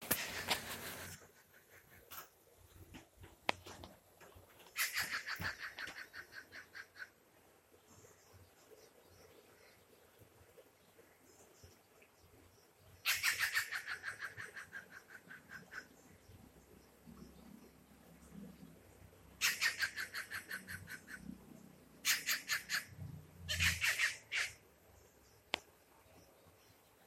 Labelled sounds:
Stork-billed Kingfisher (Pelargopsis capensis)
- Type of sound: call
- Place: Bara Salbari, Cooch Behar, West Bengal, India
- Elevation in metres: 40
- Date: 2017-03-12 16:00